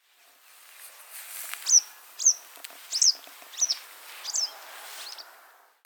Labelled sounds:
Western Yellow Wagtail (Motacilla flava)
- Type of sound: call
- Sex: male
- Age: adult
- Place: Norilsk, Norilsk urban okrug, Krasnoyarskiy kray, Russian Federation
- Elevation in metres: 50
- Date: 2018-06-12 10:00